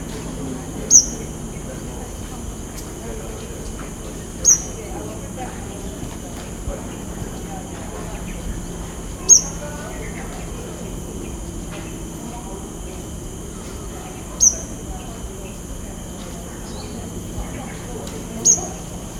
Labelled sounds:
Scarlet-backed Flowerpecker (Dicaeum cruentatum)
- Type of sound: call
- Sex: male
- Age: adult
- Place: Sungei Buloh Wetland Reserve, Singapore
- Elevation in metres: 10
- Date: 2021-10-23 08:30